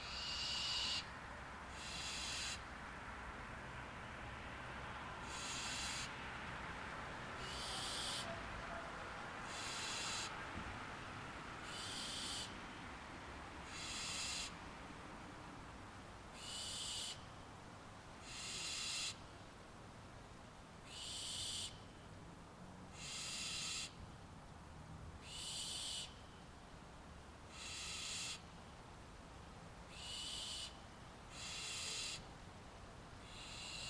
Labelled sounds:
Western Barn Owl (Tyto alba)